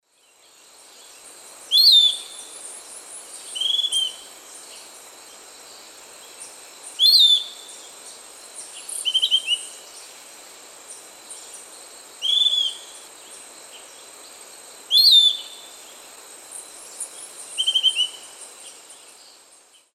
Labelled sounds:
Piratic Flycatcher (Legatus leucophaius)
- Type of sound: song
- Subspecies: leucophaius
- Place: Esmeraldas: Playa de Oro, village and vicinity, Río Santiago, Ecuador
- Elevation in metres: 60